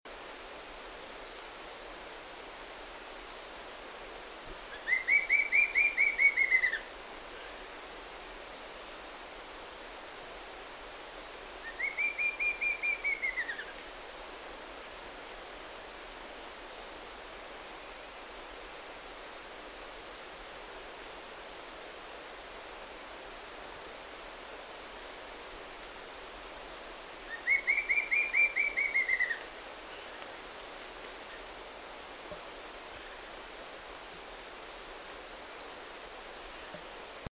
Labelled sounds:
Spot-breasted Antvireo (Dysithamnus stictothorax)
- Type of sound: song
- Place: Agrião, Parque Nacional da Serra do Itajaí, Presidente Nereu, Santa Catarina, Brazil
- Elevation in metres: 440
- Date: 2009-08-12